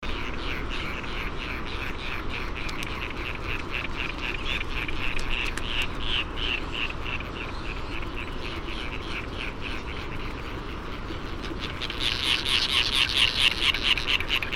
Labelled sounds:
White Tern (Gygis alba)
- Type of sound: call
- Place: United States Sand Island Midway Atoll, United States
- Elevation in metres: 10
- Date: 2012-03-17 05:16